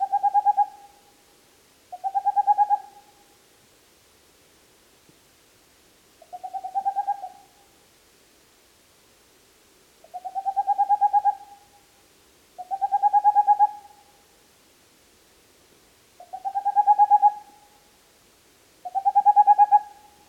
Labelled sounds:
Boreal Owl (Aegolius funereus)
- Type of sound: song